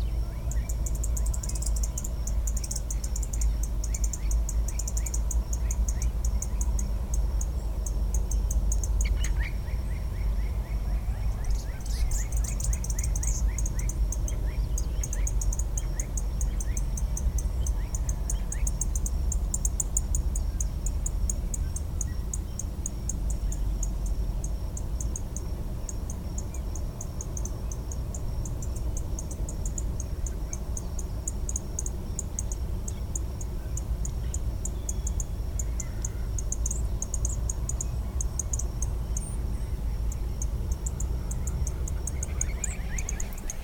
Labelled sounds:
Grassland Sparrow (Ammodramus humeralis)